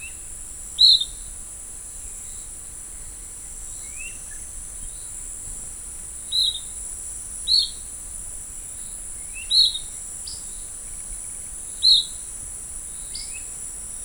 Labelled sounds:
Tropical Pewee (Contopus cinereus)
- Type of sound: song